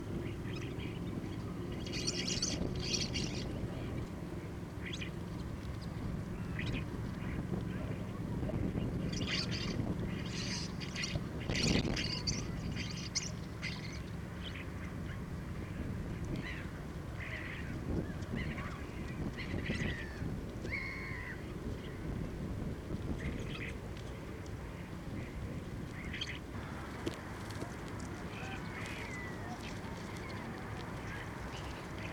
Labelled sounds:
Common Starling (Sturnus vulgaris)
- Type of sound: call, conflict call
- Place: Hyères, Var, Provence-Alpes-Côte d'Azur, France
- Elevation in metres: 0
- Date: 2017-08-23 19:00